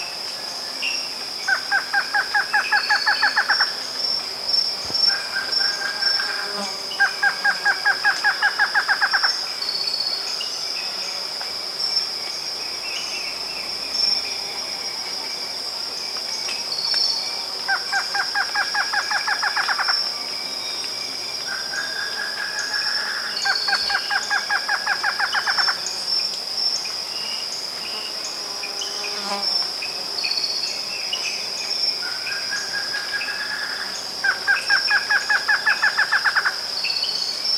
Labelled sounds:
Sooretama Slaty Antshrike (Thamnophilus ambiguus)